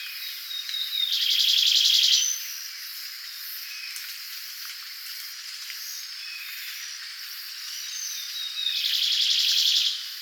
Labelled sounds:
Cinnamon Bracken Warbler (Bradypterus cinnamomeus)
- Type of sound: song
- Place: Vikongwa camp and general area, Ndundulu, Udzungwa Mts, Tanzania
- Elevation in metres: 1385
- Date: 2018-11-02 08:44